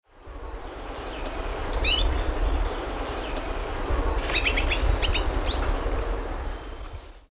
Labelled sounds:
Palm Tanager (Thraupis palmarum)
- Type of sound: call
- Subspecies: violilavata
- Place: Esmeraldas: Playa de Oro, village and vicinity, Río Santiago, Ecuador
- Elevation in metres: 60